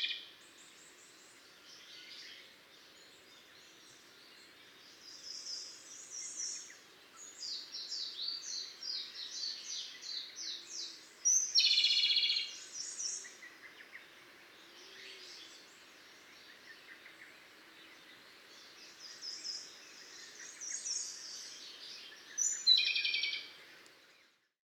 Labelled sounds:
Japanese Robin (Larvivora akahige)
- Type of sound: song